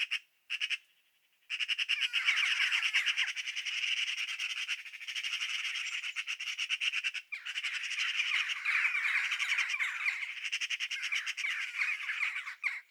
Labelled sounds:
Eurasian Magpie (Pica pica)
- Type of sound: call